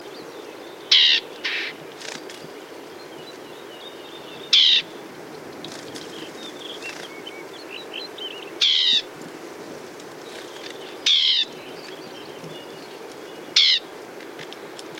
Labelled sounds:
Dartford Warbler (Curruca undata)
- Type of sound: call
- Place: France Eyguières, Bouches-du-Rhone, Provence-Alpes-Côte d'Azur, France
- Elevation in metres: 240
- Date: 2010-05-08 09:30